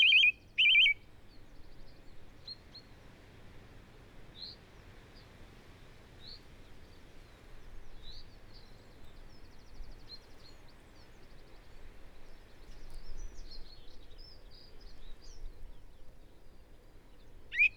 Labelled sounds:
Song Thrush (Turdus philomelos)
- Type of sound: song